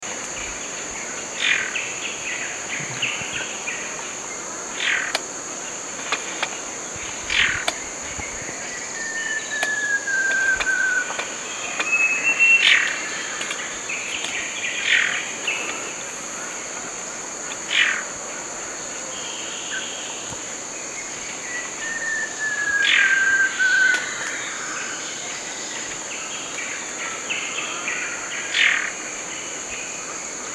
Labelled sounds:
Brown-chested Alethe (Chamaetylas poliocephala)
- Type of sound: call
- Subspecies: carruthersi
- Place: Zimmerman Plot, Kakamega Forest, Kenya
- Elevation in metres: 1600
- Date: 2017-03-29 09:20